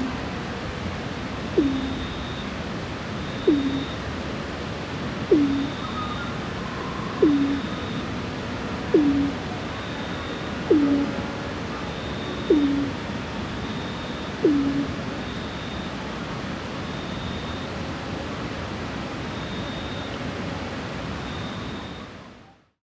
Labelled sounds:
Little Buttonquail (Turnix velox)
- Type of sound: song
- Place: Paroo Darling National Park, New South Wales, Australia
- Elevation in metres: 120
- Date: 2020-08-29 23:30
- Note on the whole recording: Slow, drawn out notes at first, then a series of typical song notes from 0:51. Gap of about one minute removed from between these two song types